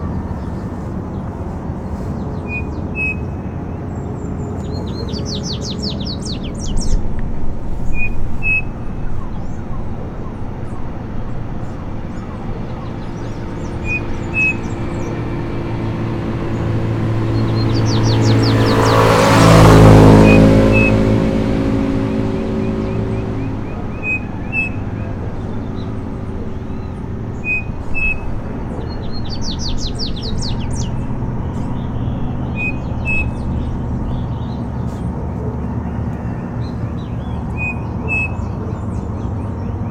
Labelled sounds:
Striped Cuckoo (Tapera naevia)
- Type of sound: song